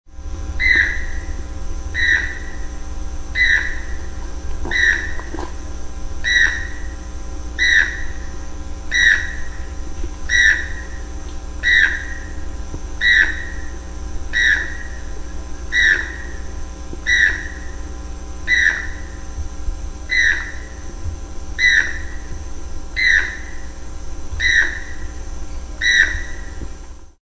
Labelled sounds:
Channel-billed Toucan (Ramphastos vitellinus)
- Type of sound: song
- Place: Pampa Juliaca, Pampas del Heath, Madre de Dios, Peru
- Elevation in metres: 200
- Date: 2011-06-05 14:15
- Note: Not seen well. About 15 m. up in canopy terra firme forest between Rio Heath and Pampa Juliaca